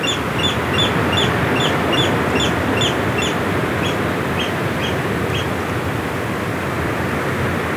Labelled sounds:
Eurasian Oystercatcher (Haematopus ostralegus)
- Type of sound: call
- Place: PN Ria Formosa, Lacém, Tavira, Faro, Portugal
- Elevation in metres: 0
- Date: 2018-11-02 15:14